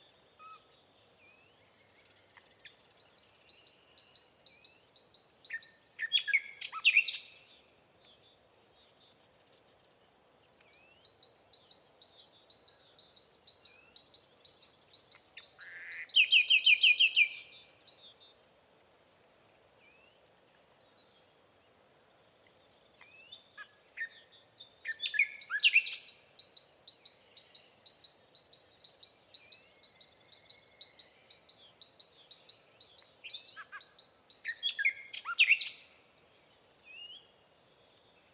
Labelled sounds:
Common Nightingale (Luscinia megarhynchos)
- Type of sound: song